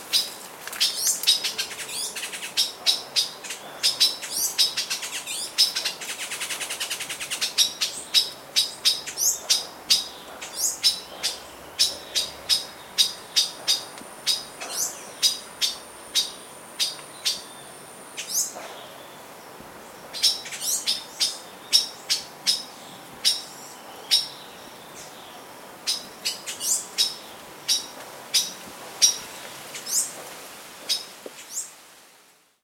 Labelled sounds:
Silver-beaked Tanager (Ramphocelus carbo)
- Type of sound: call